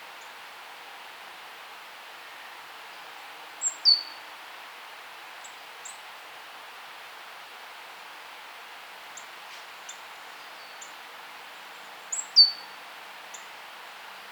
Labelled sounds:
Great Tit (Parus major)
- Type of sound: call
- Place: Gemeinde Schlins (near Schlins), Feldkirch, Vorarlberg, Austria
- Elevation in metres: 550
- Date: 2021-02-25 11:30